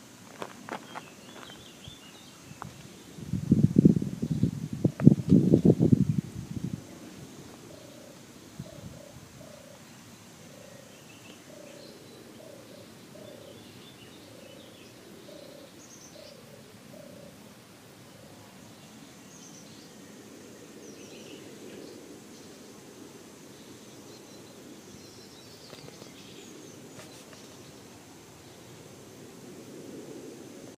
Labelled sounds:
European Turtle Dove (Streptopelia turtur)
- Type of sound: call